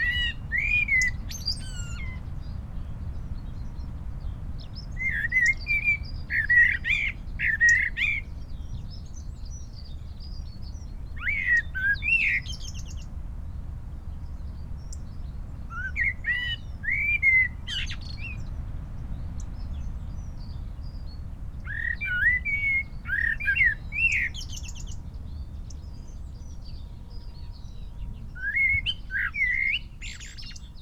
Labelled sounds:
Common Blackbird (Turdus merula)
- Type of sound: song